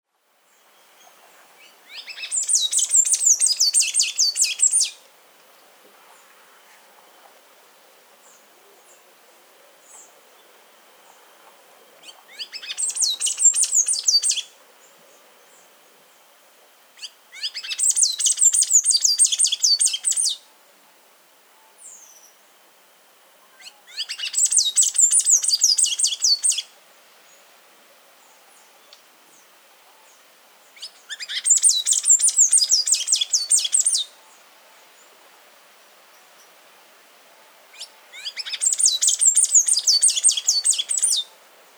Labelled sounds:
Palm Tanager (Thraupis palmarum)
- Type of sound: song
- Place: RNA Arrierito Antioqueño, Anorí, Antioquia, Colombia
- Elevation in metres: 1200
- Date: 2017-01-22 14:50
- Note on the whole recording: Habitat: secondary forest, shrubland, roadside